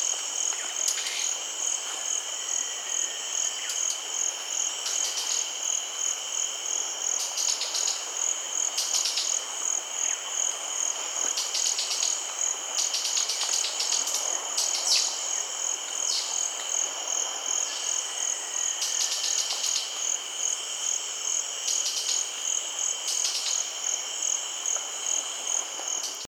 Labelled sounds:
Green-and-rufous Kingfisher (Chloroceryle inda)
- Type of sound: call